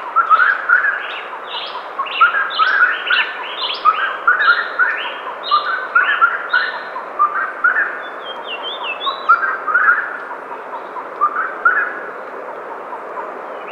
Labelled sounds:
Russet-naped Wood Rail (Aramides albiventris)
- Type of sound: song